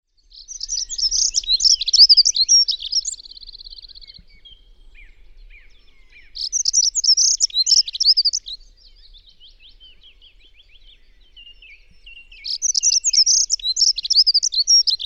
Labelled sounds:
Dunnock (Prunella modularis)
- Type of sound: song
- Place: Nantoux, Côte-d'Or, Burgandy, France
- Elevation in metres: 440
- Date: 2005-03-28 07:00